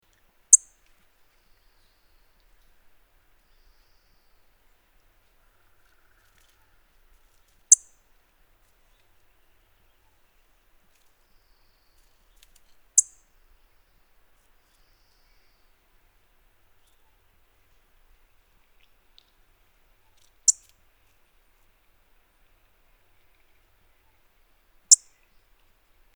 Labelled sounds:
Orange-crowned Warbler (Leiothlypis celata)
- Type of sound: call
- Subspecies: lutescens
- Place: English Camp, San Juan Island National Historical Park, San Juan Co., Washington, United States
- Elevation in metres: 5
- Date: 2011-04-22 15:00
- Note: natural vocalization; calls from a male bird